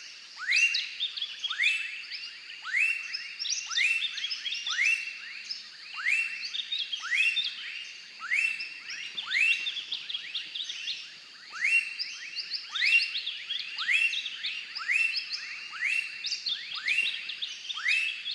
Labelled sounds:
Blue-faced Honeyeater (Entomyzon cyanotis)
- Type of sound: song